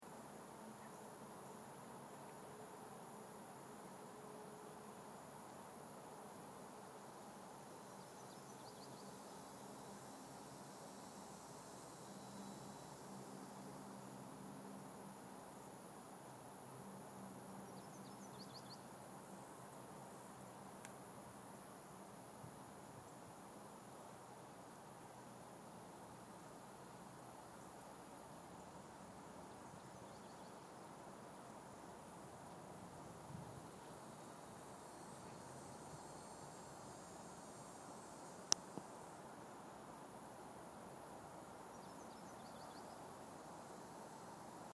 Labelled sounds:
Indigo Bunting (Passerina cyanea)
- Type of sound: song
- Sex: male
- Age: adult
- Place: Conroe, Montgomery County, Texas, United States
- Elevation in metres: 50
- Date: 2019-08-14 09:30